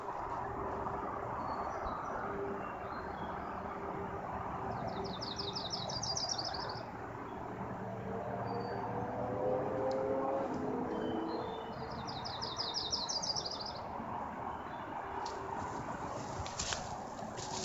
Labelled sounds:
Myrtle Warbler (Setophaga coronata)
- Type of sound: song
- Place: Halifax, Halifax Regional Municipality, Nova Scotia, Canada
- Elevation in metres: 70
- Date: 2015-05-28 20:30
- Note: Recorded with cell phone microphone. A bit uncertain of ID here. A three-part trill is recorded, and the quality is much like MYWA